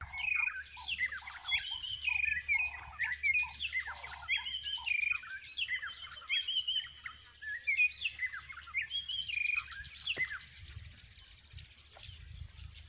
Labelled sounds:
Spotted Palm Thrush (Cichladusa guttata)
- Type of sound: song
- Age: adult
- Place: Arusha, Arusha Rural, Arusha Region, Tanzania
- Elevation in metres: 1000
- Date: 2021-06-04 10:09
- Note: heard in thickets